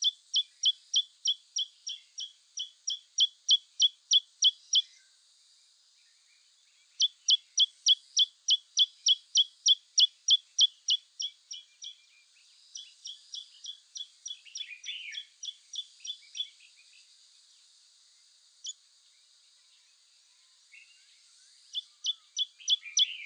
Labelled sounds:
Common Tailorbird (Orthotomus sutorius)
- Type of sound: song